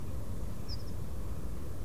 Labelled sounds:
Dunnock (Prunella modularis)
- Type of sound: flight call, nocturnal flight call
- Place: Great Britain (near Hunmanby), North Yorkshire, England, United Kingdom
- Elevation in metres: 60
- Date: 2020-10-10 06:20